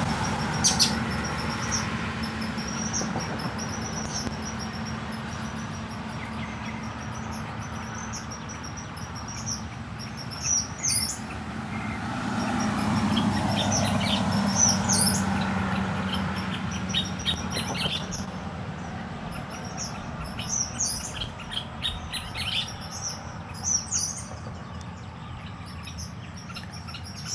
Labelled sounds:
Scissor-tailed Flycatcher (Tyrannus forficatus)